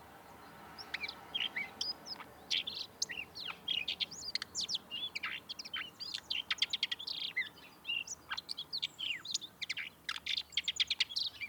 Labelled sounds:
Alpine Accentor (Prunella collaris)
- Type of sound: subsong